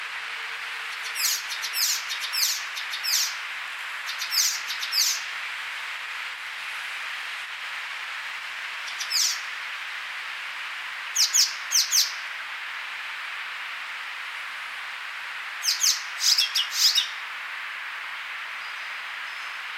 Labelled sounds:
Icterine Warbler (Hippolais icterina)
- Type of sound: song
- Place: Vilkpėdės seniūnija (near Vilnius), Vilnius city municipality, Vilnius County, Lithuania
- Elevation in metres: 120
- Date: 2014-06-25 15:57
- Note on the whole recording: A bit of noise from a motorway in the background, so passed a highpass filter to clear it up a bit. Sunny day, with some few clouds